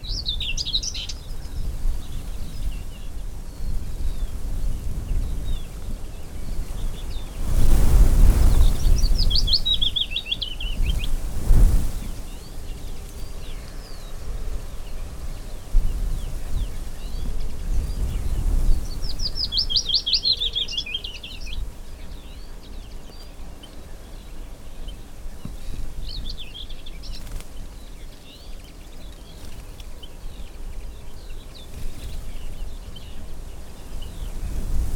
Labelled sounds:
Willow Warbler (Phylloscopus trochilus)
- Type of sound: song